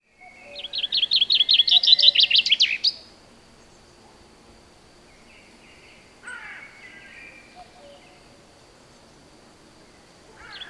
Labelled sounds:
Common Chaffinch (Fringilla coelebs)
- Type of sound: song
- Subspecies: coelebs
- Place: Lisle-sur-Tarn, Tarn, Occitanie, France
- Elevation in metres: 260
- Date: 2017-05-13 20:00
- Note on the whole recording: Same bird as XC385881